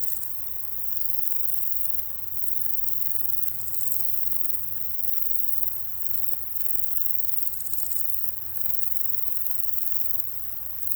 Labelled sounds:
Bicolorana bicolor
- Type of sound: calling song